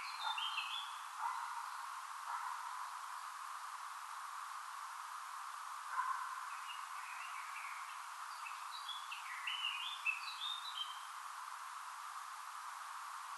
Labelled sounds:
Eurasian Blackcap (Sylvia atricapilla)
- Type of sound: song